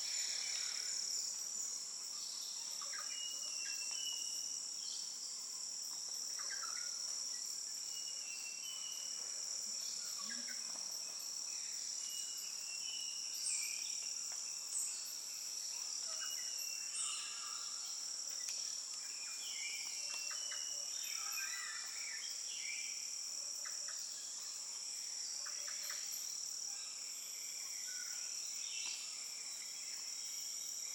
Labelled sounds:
Black-capped Lory (Lorius lory)
- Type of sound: call